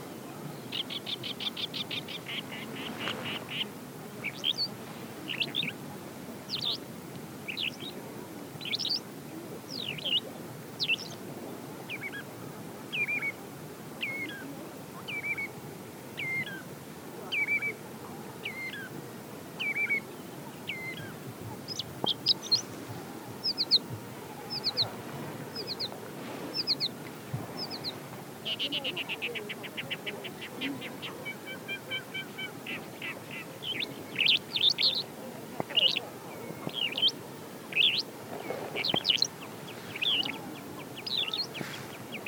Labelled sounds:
Tibetan Lark (Melanocorypha maxima)
- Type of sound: song